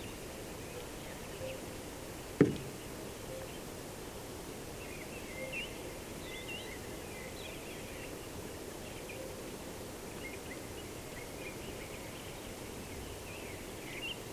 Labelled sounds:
Common Quail (Coturnix coturnix)
- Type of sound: song